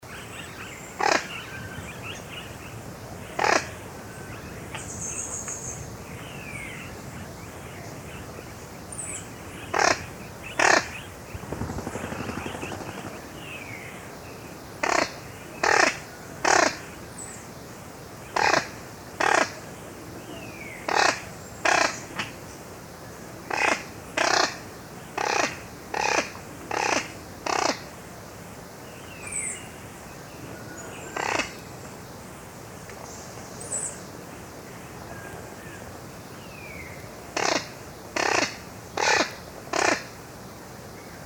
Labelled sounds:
Plate-billed Mountain Toucan (Andigena laminirostris)
- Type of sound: call
- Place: Pichincha: Tandayapa ridge 3 km SSW Tandayapa, Ecuador
- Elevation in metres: 2300
- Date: 1997-12-27 7:55